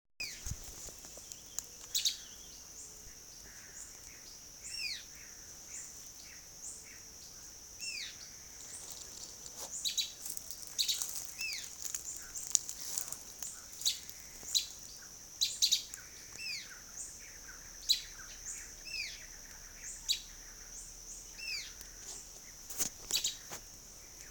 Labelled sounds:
Band-tailed Antbird (Hypocnemoides maculicauda)
- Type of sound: call
- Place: Pantanal Wildlife Center, MT, Brazil
- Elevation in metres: 110
- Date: 2019-09-04 10:00